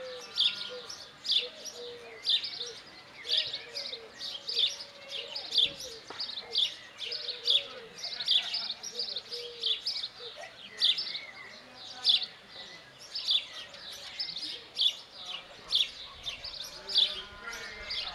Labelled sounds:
House Sparrow (Passer domesticus)
- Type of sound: call